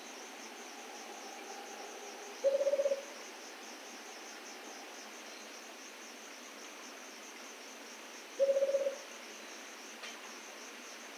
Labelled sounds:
Rufous-capped Motmot (Baryphthengus ruficapillus)
- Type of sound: song